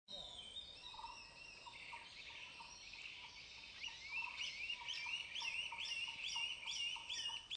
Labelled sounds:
Dusky Broadbill (Corydon sumatranus)
- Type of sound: call
- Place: Telekom Loop after Stephen’s Place, Malaysia
- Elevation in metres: 1300
- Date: 2022-07-10 15:55